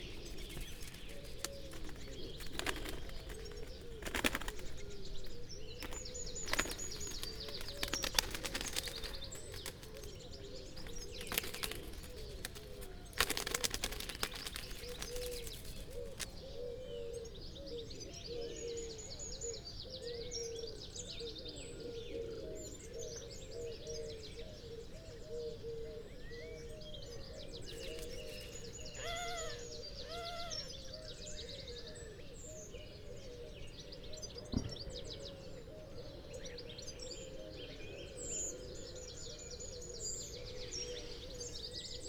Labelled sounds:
Eurasian Collared Dove (Streptopelia decaocto)
- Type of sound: wing beats
- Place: Ryedale District (near Helperthorpe), North Yorkshire, England, United Kingdom
- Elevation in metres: 80
- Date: 2017-04-01 06:44
- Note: Collared dove wing beats ... not filtered ... parabolic ... background noise ... pair showing affection